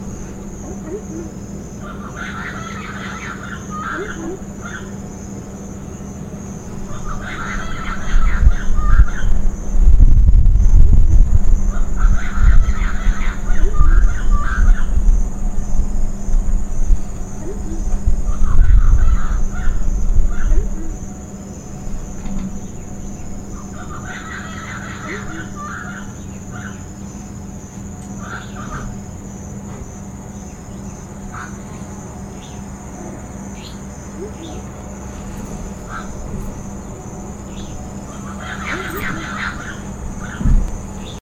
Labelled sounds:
Yellow-crowned Amazon (Amazona ochrocephala)